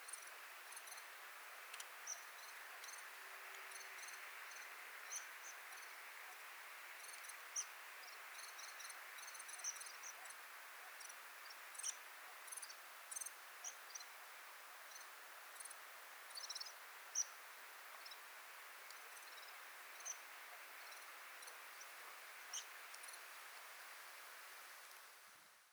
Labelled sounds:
Red-fronted Serin (Serinus pusillus)